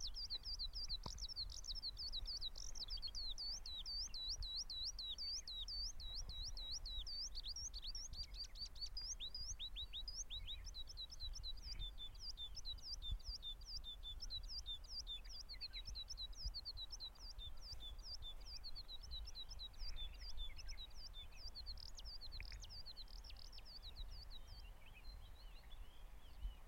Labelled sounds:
Oriental Skylark (Alauda gulgula)
- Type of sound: song